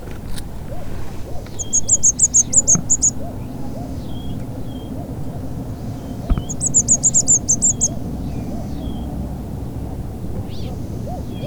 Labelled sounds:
Cinereous Conebill (Conirostrum cinereum)
- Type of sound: song
- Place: Putre, CH, Chile
- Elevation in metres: 3550
- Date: 2005-09-12 06:45
- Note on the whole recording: Habitat: edge of fields in scrub above village. Weather: Clear, sunny. Perch height: 3m. Distance to observer: 12m. Id-ed by: Sight. Sex of main vocalizer: M?. Number vocalizing: 1